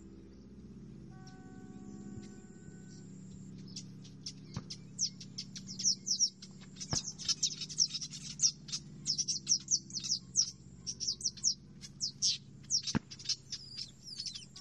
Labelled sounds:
Black-headed Weaver (Ploceus melanocephalus)